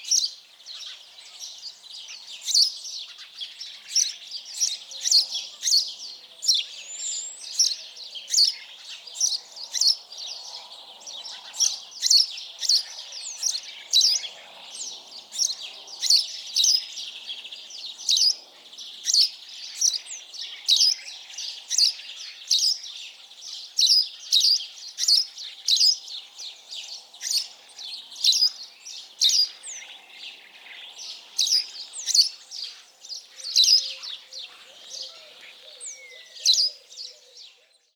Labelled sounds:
Spanish Sparrow (Passer hispaniolensis)
- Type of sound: song